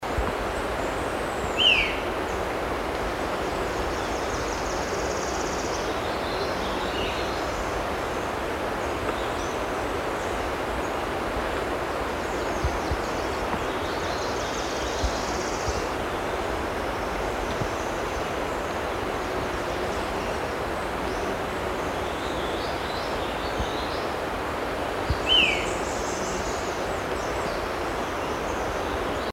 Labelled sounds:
Olive-backed Woodcreeper (Xiphorhynchus triangularis)
- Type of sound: call
- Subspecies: triangularis
- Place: Zamora-Chinchipe: near Panguri, Ecuador
- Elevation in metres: 1700
- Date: 2006-09-26 06:00